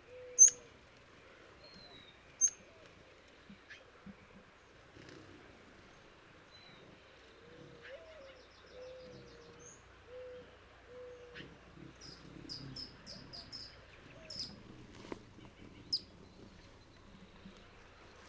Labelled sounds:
Blue-throated Mountaingem (Lampornis clemenciae)